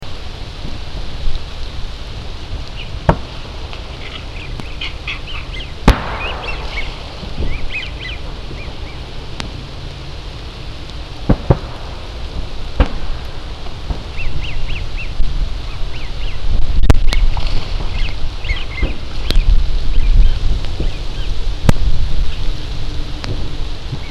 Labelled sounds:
American Wigeon (Mareca americana)
- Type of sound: call
- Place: Wood Buffalo (near Fort McMurray), Division No. 16, Alberta, Canada
- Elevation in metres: 260
- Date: 2013-06-09 06:00